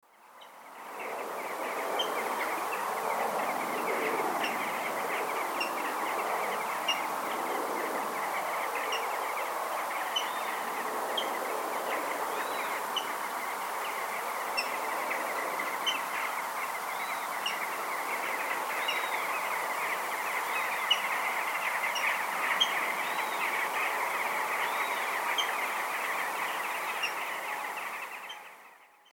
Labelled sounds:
Little Grebe (Tachybaptus ruficollis)
- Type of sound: call
- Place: Send, Surrey, England, United Kingdom